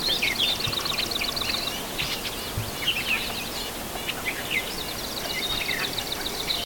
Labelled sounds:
Red-breasted Nuthatch (Sitta canadensis)
- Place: Saint-Joachim, La Côte-de-Beaupré, Québec, Canada
- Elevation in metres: 10
- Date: 2020-07-21 05:30